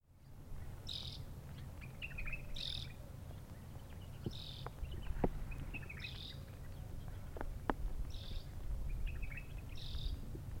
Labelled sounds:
Great Grey Shrike (Lanius excubitor)
- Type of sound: song, call?
- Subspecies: aucheri
- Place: Lulu Island, Abu Dhabi, United Arab Emirates
- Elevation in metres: 0
- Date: 2019-11-16 10:00